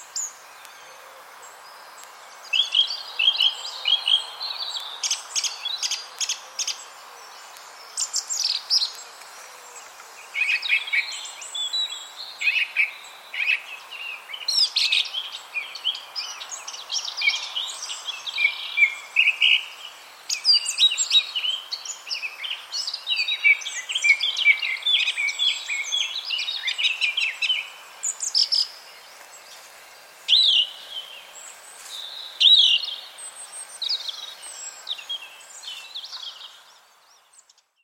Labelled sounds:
Song Thrush (Turdus philomelos)
- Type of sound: song